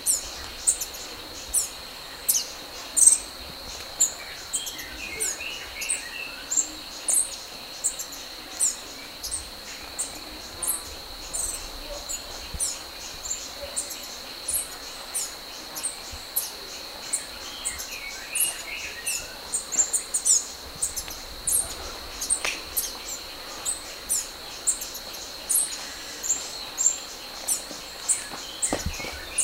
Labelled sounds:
African Dusky Flycatcher (Muscicapa adusta)
- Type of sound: song